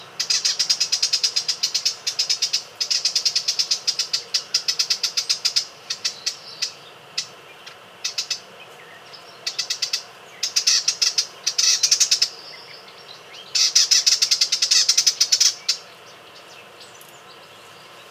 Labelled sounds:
Sardinian Warbler (Curruca melanocephala)
- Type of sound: alarm call
- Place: Montpellier, Hérault, Occitanie, France
- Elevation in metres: 40
- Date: 2023-06-24 21:15